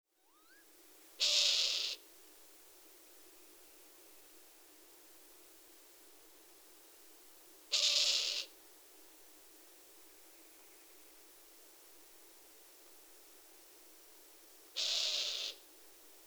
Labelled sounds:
Long-eared Owl (Asio otus)
- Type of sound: alarm call
- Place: Östen, Västergötland, Sweden
- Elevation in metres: 70
- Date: 1976-05-01 00:00